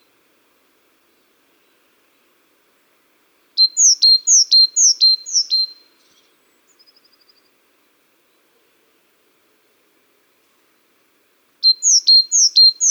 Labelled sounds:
Great Tit (Parus major)
- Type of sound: song